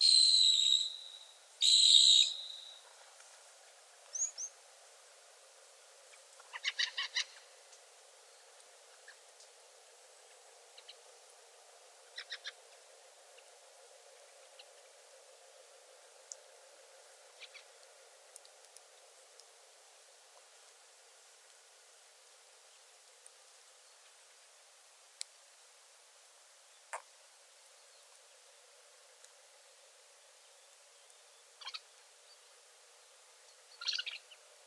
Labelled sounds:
Great Grey Shrike (Lanius excubitor)